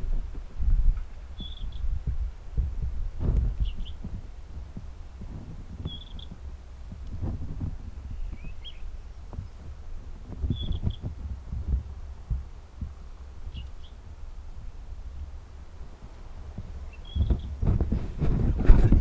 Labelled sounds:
Rufous-tailed Scrub Robin (Cercotrichas galactotes)
- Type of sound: song